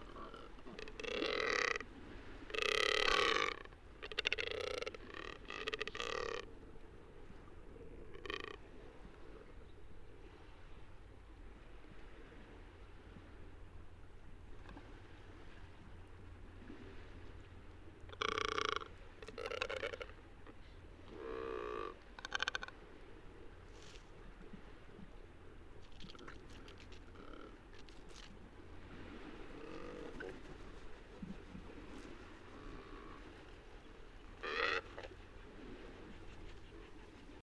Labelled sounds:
Rock Shag (Leucocarbo magellanicus)
- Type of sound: call